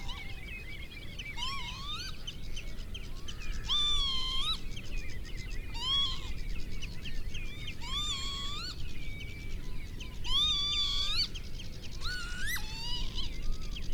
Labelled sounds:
Northern Lapwing (Vanellus vanellus)